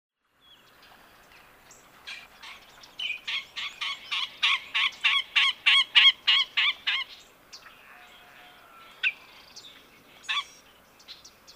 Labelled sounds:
Altamira Oriole (Icterus gularis)
- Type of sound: call, flight call
- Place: Salineno, Starr Co., TX, United States
- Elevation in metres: 60
- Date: 2017-12-16 08:02
- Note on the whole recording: flight at the beginning, along Rio Grande River